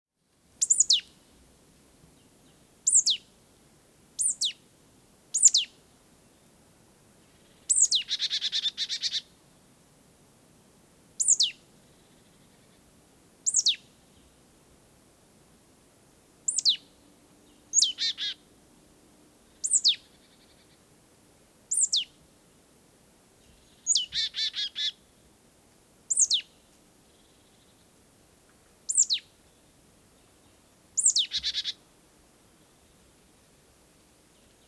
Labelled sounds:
Marsh Tit (Poecile palustris)
- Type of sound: call
- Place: Roussayrolles, Tarn, Occitanie, France
- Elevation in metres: 480
- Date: 2023-03-04 18:40
- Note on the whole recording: High-pass filtered. fr-2le + mkh8070